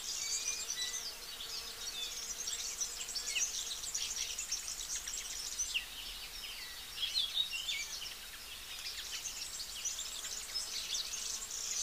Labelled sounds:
Common Linnet (Linaria cannabina)